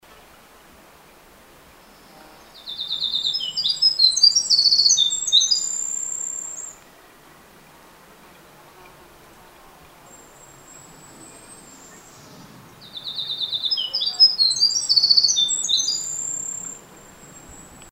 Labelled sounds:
Winter Wren (Troglodytes hiemalis)
- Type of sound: song
- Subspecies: pullus
- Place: Carver's Gap Parking area, Roan Mountain State Park, North Carolina, United States
- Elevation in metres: 1700
- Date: 2013-05-27 09:30